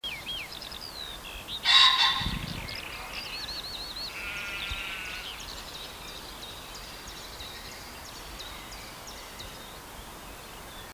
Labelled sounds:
Common Pheasant (Phasianus colchicus)
- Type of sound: song
- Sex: male
- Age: adult
- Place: Fallow land along "Niederneuendorfer Kanal", Germany
- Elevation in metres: 30
- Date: 2020-05-04 16:14